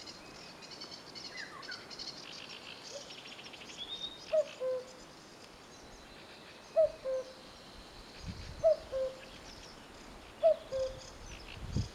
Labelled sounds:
Common Cuckoo (Cuculus canorus)
- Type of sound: song